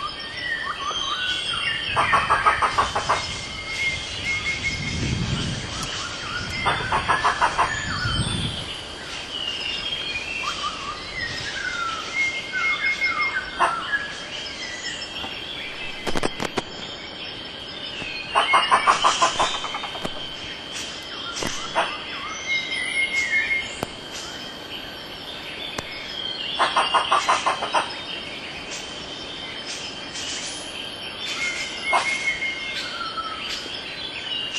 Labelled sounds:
Hainan Peacock-Pheasant (Polyplectron katsumatae)
- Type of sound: song